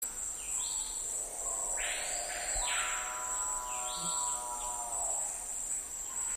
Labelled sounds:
Capuchinbird (Perissocephalus tricolor)
- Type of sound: song
- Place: Sabanitas, Inirida, Guainia, Colombia
- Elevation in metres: 90
- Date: 2014-02-03 12:00
- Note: Very distant